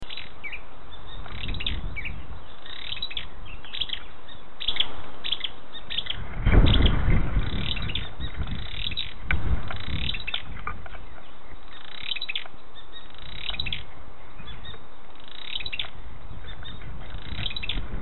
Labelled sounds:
Tawny-crowned Pygmy Tyrant (Euscarthmus meloryphus)
- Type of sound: song
- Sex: male
- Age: adult
- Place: Taratara, Venezuela
- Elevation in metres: 40
- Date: 2020-02-08 14:30
- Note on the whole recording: Un individuo adulto